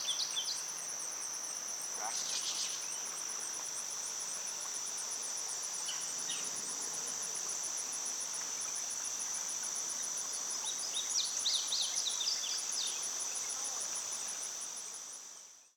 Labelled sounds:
Painted Bunting (Passerina ciris)
- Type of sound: song